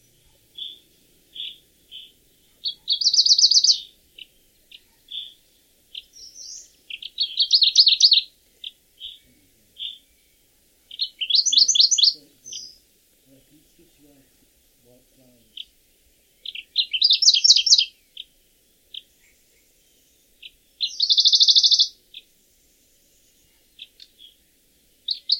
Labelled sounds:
Grey-crowned Warbler (Phylloscopus tephrocephalus)
- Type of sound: song
- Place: Erlang, Sichuan, China
- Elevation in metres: 2400
- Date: 2015-06-08 11:00